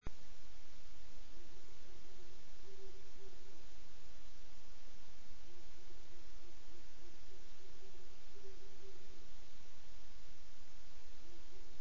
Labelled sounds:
Great Horned Owl (Bubo virginianus)
- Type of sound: song
- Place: Honeygrove East 33.07, Benton County, Oregon, United States
- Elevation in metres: 340
- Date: 2022-08-13 01:56
- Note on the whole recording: Interesting BUVI hoots. Recorded with a Song Meter 4